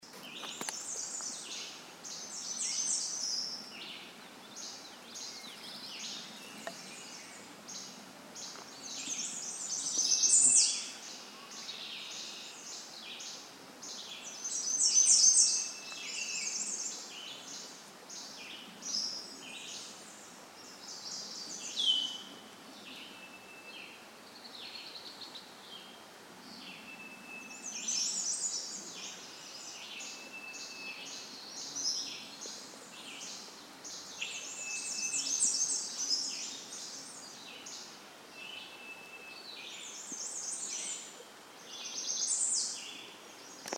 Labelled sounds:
American Redstart (Setophaga ruticilla)
- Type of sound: song
- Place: Caroline (near Brooktondale), Tompkins County, New York, United States
- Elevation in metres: 460
- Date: 2019-06-07 09:30
- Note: Two american Redstarts were challenging territory boundaries